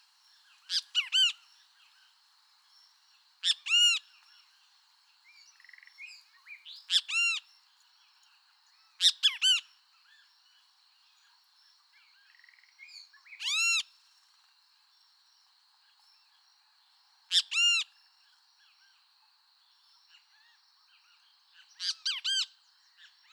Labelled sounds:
Great Kiskadee (Pitangus sulphuratus)